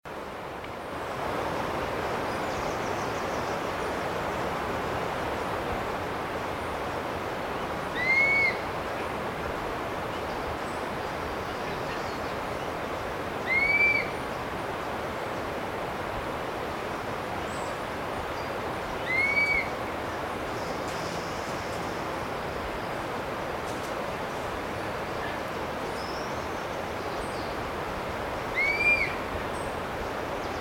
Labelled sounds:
Dusky-capped Flycatcher (Myiarchus tuberculifer)
- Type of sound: song
- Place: Bosque Cachil, Peru
- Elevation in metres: 2500
- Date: 2010-07-14 08:25